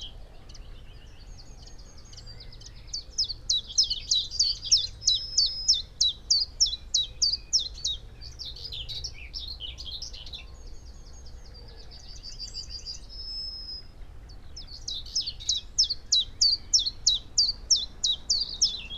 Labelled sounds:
Common Chiffchaff (Phylloscopus collybita)